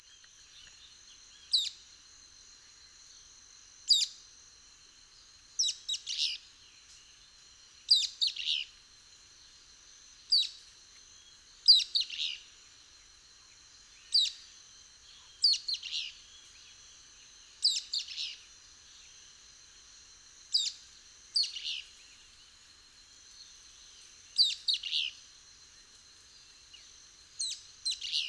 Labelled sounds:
Social Flycatcher (Myiozetetes similis)
- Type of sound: dawn song
- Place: UJAT Dacbiol, Villahermosa, Centro Municipality, Tabasco, Mexico
- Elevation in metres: 10
- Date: 2024-04-08 06:04